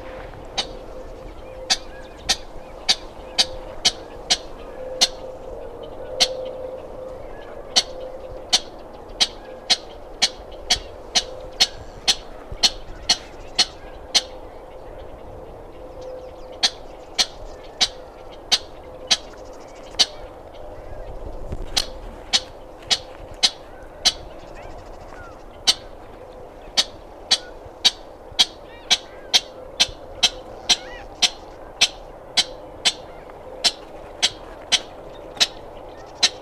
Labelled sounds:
Ridgway's Rail (Rallus obsoletus)
- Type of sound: call